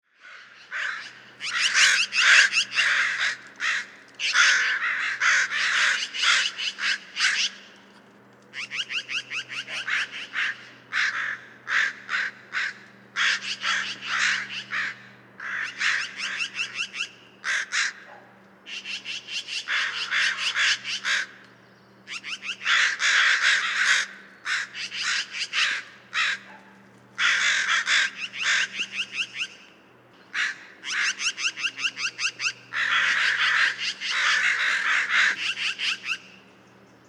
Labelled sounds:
Black-billed Magpie (Pica hudsonia)
- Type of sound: call
- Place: Seward, Kenai Peninsula Borough, Alaska, United States
- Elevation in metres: 30
- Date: 2017-06-17 06:11